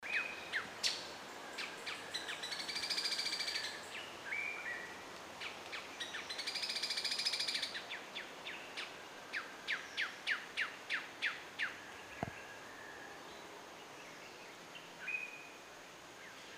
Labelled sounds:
Yellow-lored Bristlebill (Bleda notatus)
- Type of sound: call, song
- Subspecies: ugandae
- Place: Mabira forest, Uganda
- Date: 2010-07-03 15:19
- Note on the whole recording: song and alarmcall two birds, one of them same bird as 64975xc